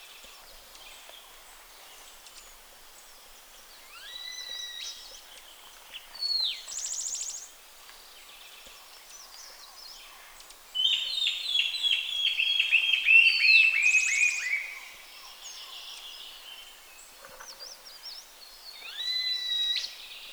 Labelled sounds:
Strong-billed Woodcreeper (Xiphocolaptes promeropirhynchus)